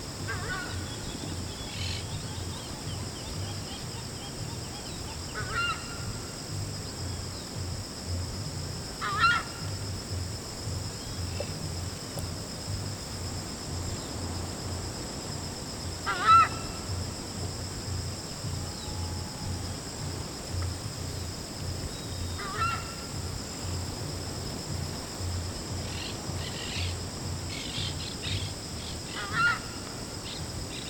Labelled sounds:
Southern Screamer (Chauna torquata)
- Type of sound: song